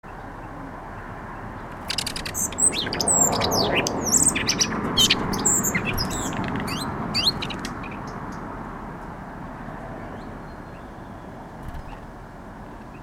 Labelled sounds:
Common Redstart (Phoenicurus phoenicurus)
- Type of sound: song
- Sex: male
- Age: adult
- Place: Башмачникова (near Cheboksary), gorod Cheboksary, Chuvashia, Russian Federation
- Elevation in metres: 160
- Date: 2020-05-18 04:30